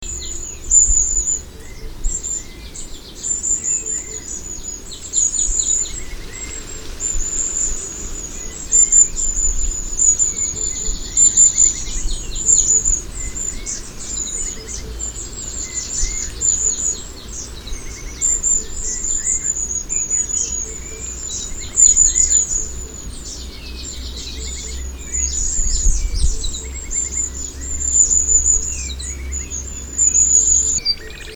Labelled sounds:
Silver-throated Bushtit (Aegithalos glaucogularis)
- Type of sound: call
- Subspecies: vinaceus
- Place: Xialongmen National Forest Reserve, Beijing, China